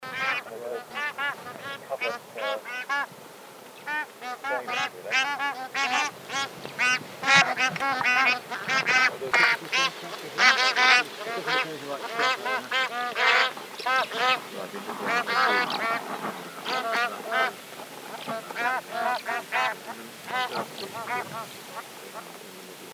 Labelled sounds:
Bar-headed Goose (Anser indicus)
- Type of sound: flight call
- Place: Northeast of Tal Chappar, Rajasthan, India
- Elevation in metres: 300
- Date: 2014-01-13 10:32